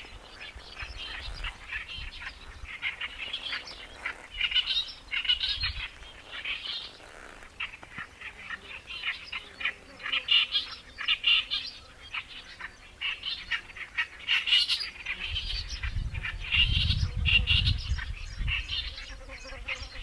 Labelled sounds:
Clamorous Reed Warbler (Acrocephalus stentoreus)
- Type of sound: song